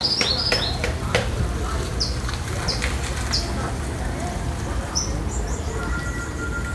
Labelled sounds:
Olive-backed Sunbird (Cinnyris jugularis)
- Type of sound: call, song
- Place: Port Blair, South Andaman, Andaman and Nicobar Islands, India
- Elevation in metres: 30
- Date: 2019-08-16 08:00